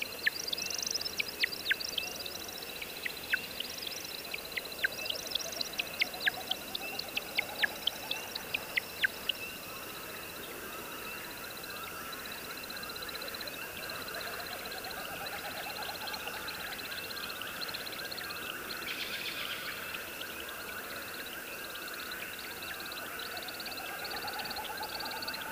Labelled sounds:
American Woodcock (Scolopax minor)